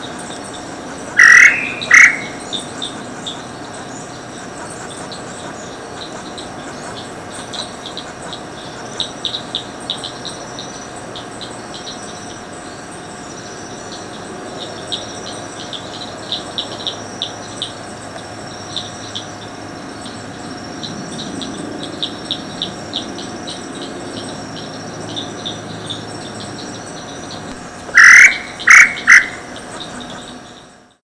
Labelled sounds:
Tataupa Tinamou (Crypturellus tataupa)
- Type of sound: song